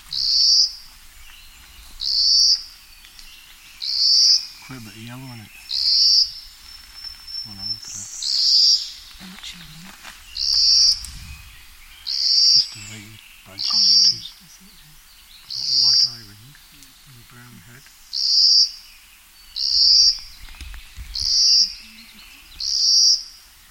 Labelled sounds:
Baikal Bush Warbler (Locustella davidi)
- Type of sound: song